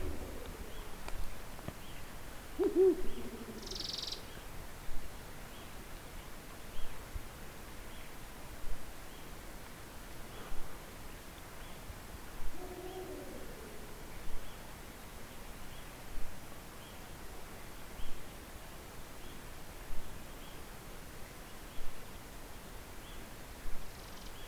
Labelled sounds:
Lesser Horned Owl (Bubo magellanicus)
- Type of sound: song